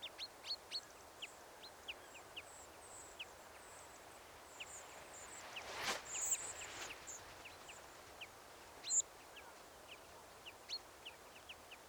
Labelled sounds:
Redwing (Turdus iliacus)
- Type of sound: flight call, short calls
- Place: Armorique Natural Regional Park (near Ouessant), Finistère, Bretagne, France
- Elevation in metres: 30
- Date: 2018-10-30 09:00